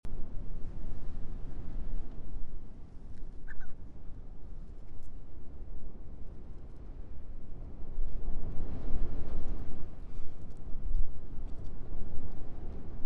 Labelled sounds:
Spotted Sandgrouse (Pterocles senegallus)
- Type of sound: flight call
- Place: Gleb Jdiane, Western Sahara, Morocco
- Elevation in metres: 60
- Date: 2017-03-13 09:30